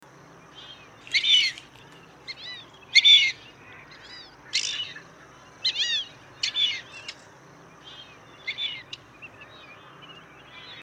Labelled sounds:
Fulvous Whistling Duck (Dendrocygna bicolor)
- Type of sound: call
- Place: Lake Chelekleka, Ethiopia
- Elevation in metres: 1900
- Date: 2015-01-10 17:30
- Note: calls from a couple of birds flying by over a large lake